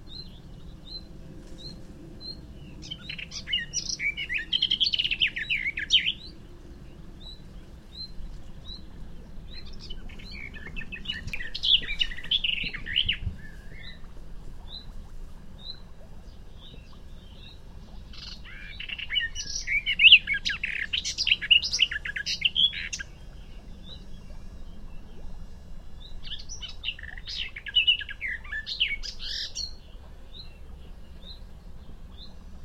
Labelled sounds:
Garden Warbler (Sylvia borin)
- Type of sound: song